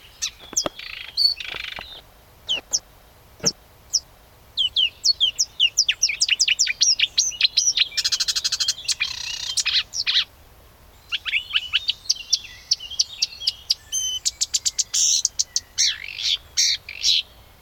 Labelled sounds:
Marsh Warbler (Acrocephalus palustris)
- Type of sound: dawn song, song
- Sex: male
- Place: Arrondissement d'Arras (near Hendecourt-lès-Cagnicourt), Pas-de-Calais, Hauts-de-France, France
- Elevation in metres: 70
- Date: 2021-05-29 09:00